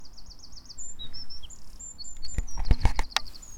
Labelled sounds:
Eurasian Wren (Troglodytes troglodytes)
- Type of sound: song
- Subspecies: troglodytes
- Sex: male
- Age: adult
- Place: Sully, Vale of Glamorgan, Wales, United Kingdom
- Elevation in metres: 0
- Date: 2017-06-29 12:30